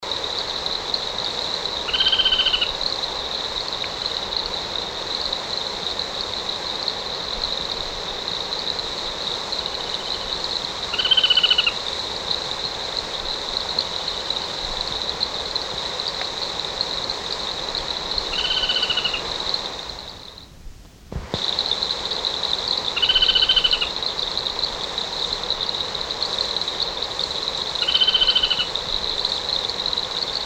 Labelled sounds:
Diademed Tapaculo (Scytalopus schulenbergi)
- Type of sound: call
- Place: Puno: above Sandia, Peru
- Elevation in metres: 3050
- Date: 1983-12-25
- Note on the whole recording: Ref.: NK 1983-84 IIIA no.180